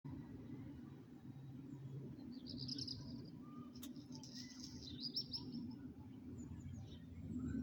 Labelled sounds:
Black Redstart (Phoenicurus ochruros)
- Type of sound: song
- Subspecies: gibraltariensis
- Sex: male
- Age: adult
- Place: Arrondissement de Chartres (near Saint-Prest), Eure-et-Loir, Centre-Val de Loire, France
- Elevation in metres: 120
- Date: 2021-10-01 10:19
- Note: Même individu que l'enregistrement XC677629